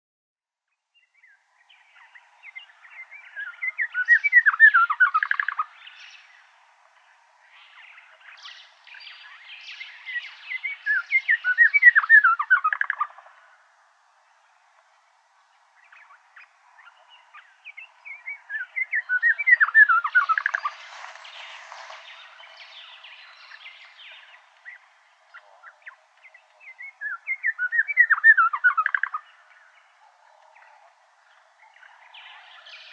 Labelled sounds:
Rockrunner (Achaetops pycnopygius)
- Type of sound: song
- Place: Erongo Wilderness Lodge, Namibia
- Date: 2016-11-12 6:30